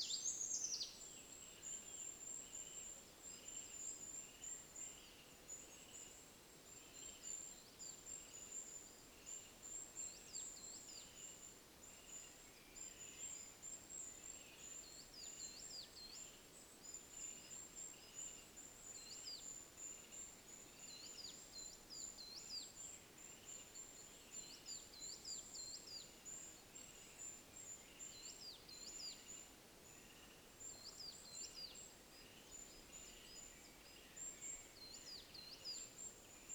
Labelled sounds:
Eurasian Treecreeper (Certhia familiaris)
- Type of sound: song